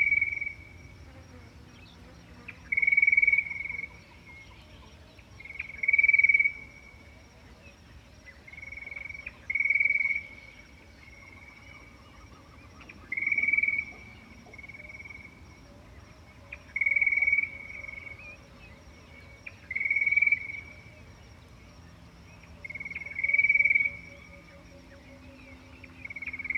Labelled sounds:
Brubru (Nilaus afer)
- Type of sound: song